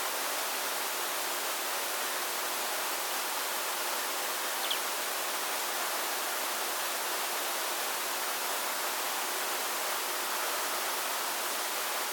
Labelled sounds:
Eurasian Skylark (Alauda arvensis)
- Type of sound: nocturnal flight call